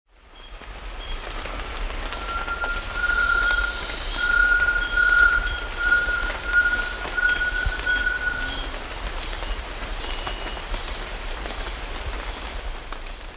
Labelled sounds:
Great Tinamou (Tinamus major)
- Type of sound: call, song
- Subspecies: latifrons
- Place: Esmeraldas: Playa de Oro, village and vicinity, Río Santiago, Ecuador
- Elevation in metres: 200
- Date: 1999-07-22